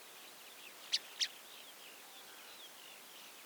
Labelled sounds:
Blyth's Pipit (Anthus godlewskii)
- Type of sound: call
- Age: juvenile
- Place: Togoot Nuur, Dornod, Mongolia
- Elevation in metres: 850
- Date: 2019-07-14 05:00